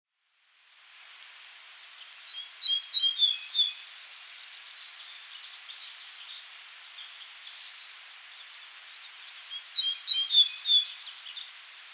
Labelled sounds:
Ortolan Bunting (Emberiza hortulana)
- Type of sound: song
- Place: Berel, Altai, Kazakhstan
- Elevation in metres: 1200
- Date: 2013-07-04 12:00